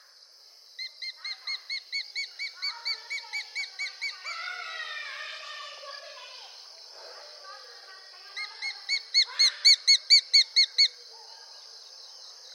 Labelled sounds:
Brown Goshawk (Accipiter fasciatus)
- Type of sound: call
- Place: Alor Selatan, Kabupaten Alor, Nusa Tenggara Timur, Indonesia
- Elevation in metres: 1100
- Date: 2017-06-17 16:30